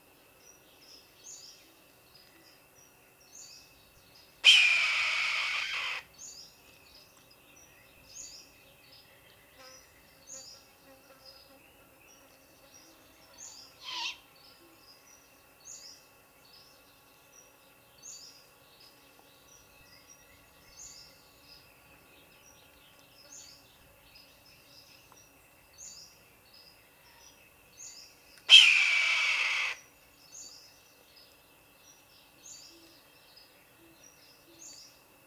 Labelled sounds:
Red-tailed Hawk (Buteo jamaicensis)